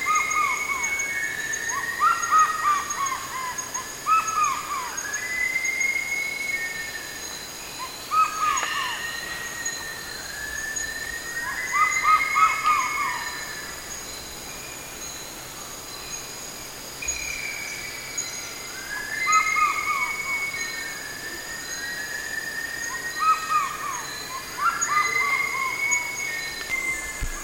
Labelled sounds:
Lilac Kingfisher (Cittura cyanotis)
- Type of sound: song